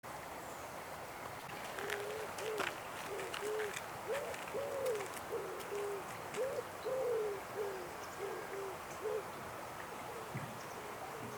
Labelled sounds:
Common Wood Pigeon (Columba palumbus)
- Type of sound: song
- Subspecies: casiotis
- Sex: male
- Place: Turbat, Kazygurt District, South Kazakhstan, Kazakhstan
- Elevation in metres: 800
- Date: 2014-05-05 07:30